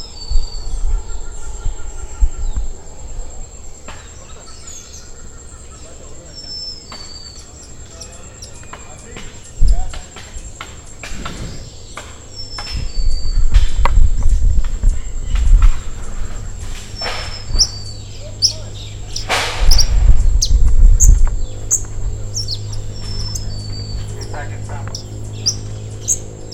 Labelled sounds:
Scaly-breasted Hummingbird (Phaeochroa cuvierii)
- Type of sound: song